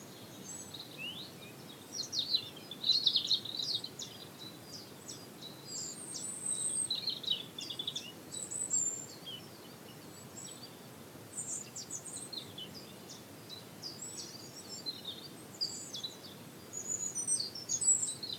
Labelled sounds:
European Robin (Erithacus rubecula)